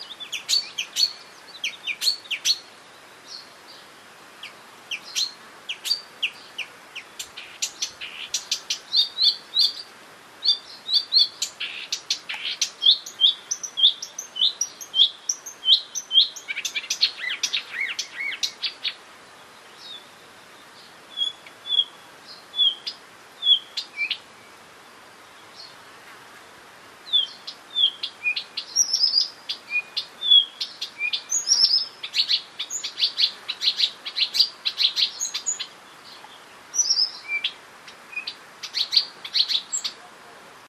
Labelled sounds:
Marsh Warbler (Acrocephalus palustris)
- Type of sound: song